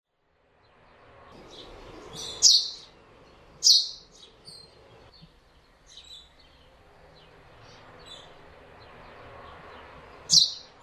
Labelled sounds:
Eurasian Tree Sparrow (Passer montanus)
- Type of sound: call
- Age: juvenile
- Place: Palazzolo sull'Oglio, Provincia di Brescia, Lombardia, Italy
- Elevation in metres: 180
- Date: 2018-05-19 19:00